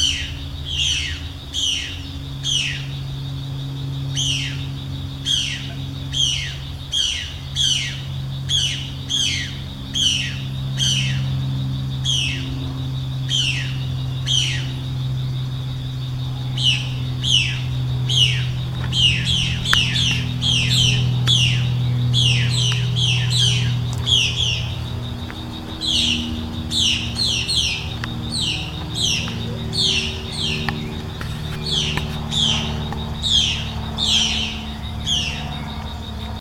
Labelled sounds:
Violaceous Jay (Cyanocorax violaceus)
- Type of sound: song